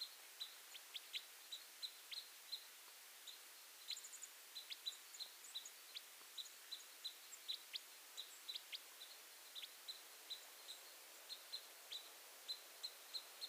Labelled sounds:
Red Crossbill (Loxia curvirostra)